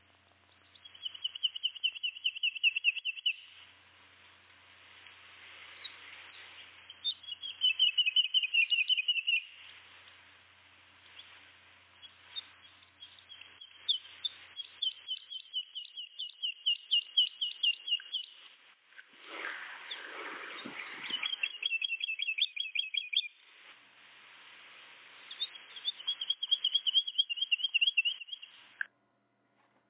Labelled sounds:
Woodlark (Lullula arborea)
- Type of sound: song
- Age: adult
- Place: Ambroz Valley (near La Garganta), Cáceres, Extremadura, Spain
- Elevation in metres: 1400
- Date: 2021-06-27 09:30
- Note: El lugar se encuentra a 1400 msnm, en el límite provincial entre Cáceres y Salamanca. Es una zona de robledales con grandes espacios abiertos, dedicados a la ganadería y con zonas de pino sembrados para explotación maderera